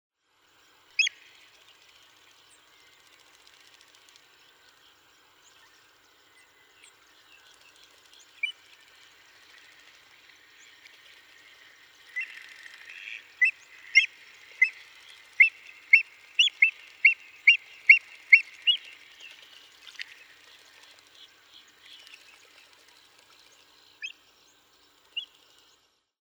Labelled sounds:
American Avocet (Recurvirostra americana)
- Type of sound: call, flight call
- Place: Viera Wetlands, Florida, United States
- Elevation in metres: 10
- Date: 2014-02-01 08:26
- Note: first two calls from three American Avocets feeding in shallow fresh water, then two took flight and and at least one called in flight